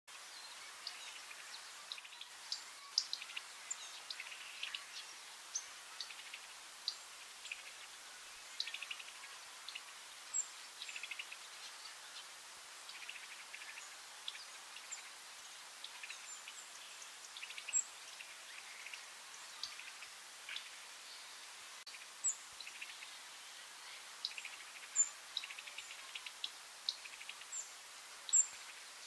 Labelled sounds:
European Robin (Erithacus rubecula)
- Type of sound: call
- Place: parque del alamillo, sevilla, andalucía, Spain
- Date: 2015-10-23